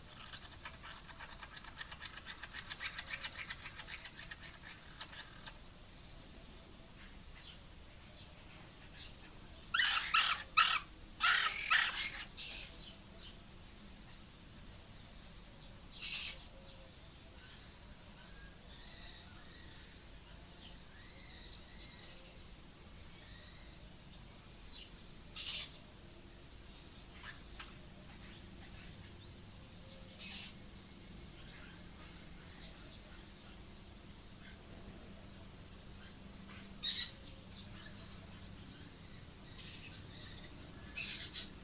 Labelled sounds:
Lesser Kestrel (Falco naumanni)